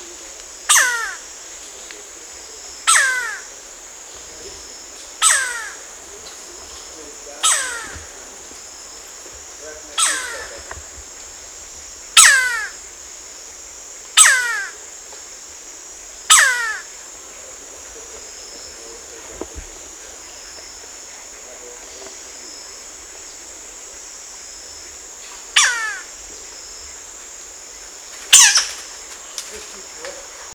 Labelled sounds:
Red-necked Woodpecker (Campephilus rubricollis)
- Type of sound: call